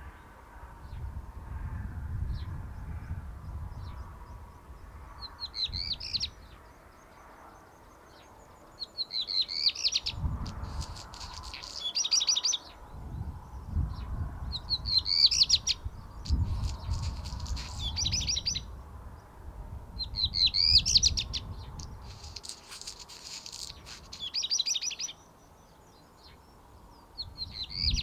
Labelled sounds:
Black Redstart (Phoenicurus ochruros)